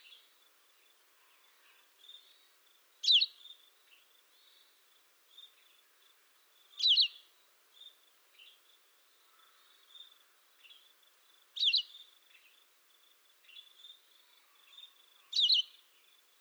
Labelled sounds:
Painted Whitestart (Myioborus pictus)
- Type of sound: vesper calling